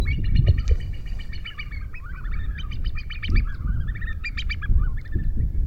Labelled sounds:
Caspian Snowcock (Tetraogallus caspius)
- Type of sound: flight call
- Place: Maden Yolu, Yahyalı, Turkey
- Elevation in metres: 2700
- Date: 2019-06-05 09:30